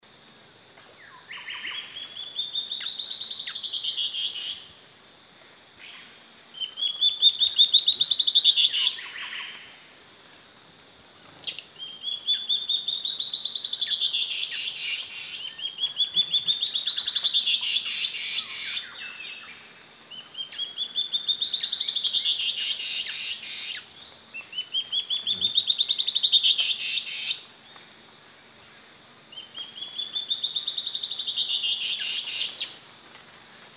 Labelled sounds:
Band-tailed Antbird (Hypocnemoides maculicauda)
- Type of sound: song
- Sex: female, male
- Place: Rio Teuini, Serginal Tupy, Pauini, Amazonas, Brazil
- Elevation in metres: 100
- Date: 2013-05-07 08:30